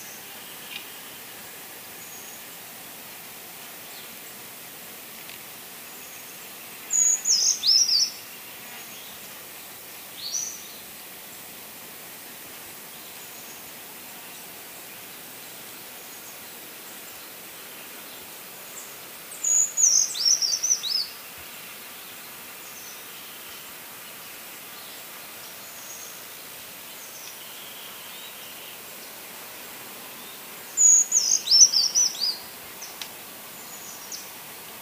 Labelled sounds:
Brown Creeper (Certhia americana)